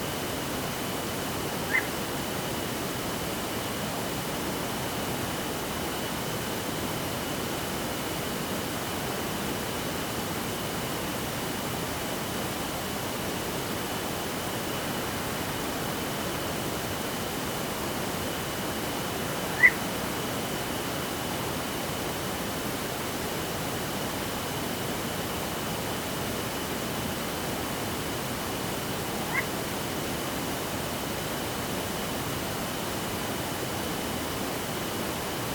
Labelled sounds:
Tawny Owl (Strix aluco)
- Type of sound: nocturnal flight call
- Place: Cascata da Torre, Santo Estêvão, Tavira, Faro, Portugal
- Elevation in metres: 50
- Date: 2022-09-06 01:38